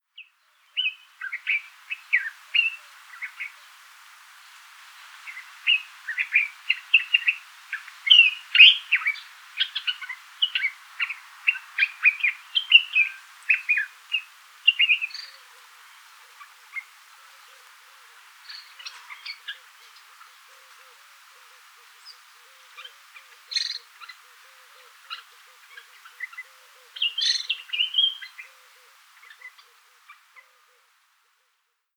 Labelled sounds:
African Red-eyed Bulbul (Pycnonotus nigricans)
- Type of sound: call
- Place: Klerksdorp, Southern DC, North West, South Africa
- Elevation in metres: 1300
- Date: 2019-08-13 11:00
- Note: Bird calling in suburban garden. Wind noise reduced